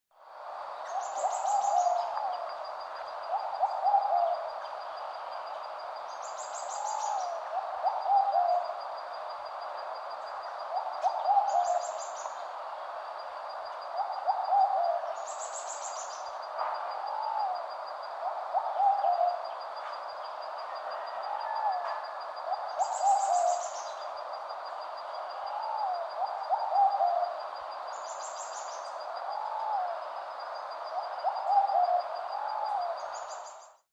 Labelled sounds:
Ruddy Pigeon (Patagioenas subvinacea)
- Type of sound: song
- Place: Abra Patricia road, San Martín, Peru
- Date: 2007-12-31 11:20
- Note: ID certainty 100%. (Archiv. tape 524 side A track 32 seq. B)